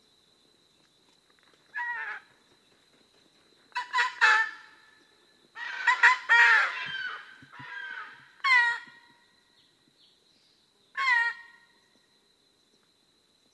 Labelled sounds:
Red-throated Caracara (Ibycter americanus)
- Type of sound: call
- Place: Oxapampa, Pasco, Peru
- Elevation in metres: 2600
- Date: 2015-06-08 09:30